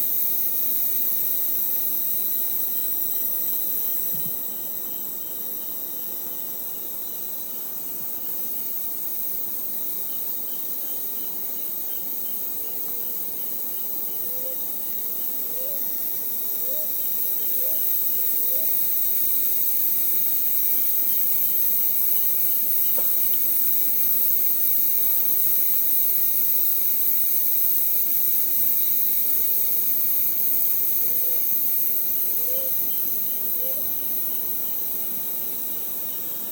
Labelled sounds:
Pacific Emerald Dove (Chalcophaps longirostris)
- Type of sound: call
- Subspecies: sandwichensis
- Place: Forest between Cook's Bay and Port Narvin, Vanuatu
- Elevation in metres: 180
- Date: 2020-12-14 11:10